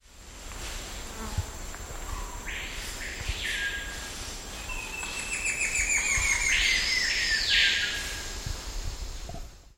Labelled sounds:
Buff-throated Woodcreeper (Xiphorhynchus guttatus)
- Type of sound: song
- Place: Rio Grande forest reserve, Bolívar, Venezuela
- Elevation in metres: 160
- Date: 2015-02-01 00:00